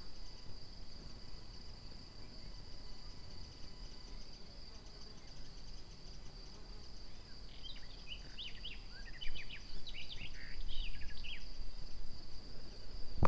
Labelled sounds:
Garden Warbler (Sylvia borin)
- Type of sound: song